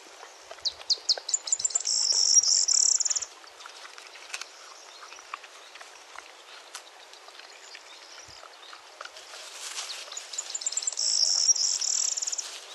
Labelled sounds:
Corn Bunting (Emberiza calandra)
- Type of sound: song
- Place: Fuentes de Ropel, Zamora, Castilla y León, Spain
- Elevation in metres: 700
- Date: 2023-04-10 19:00